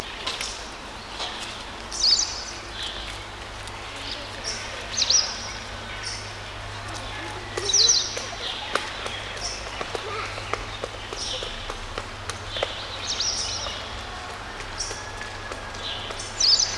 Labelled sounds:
White Wagtail (Motacilla alba)
- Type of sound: call
- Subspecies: leucopsis
- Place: north of Wuyuan, Huangshan, Anhui, China
- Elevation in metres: 160
- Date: 2017-04-23 07:00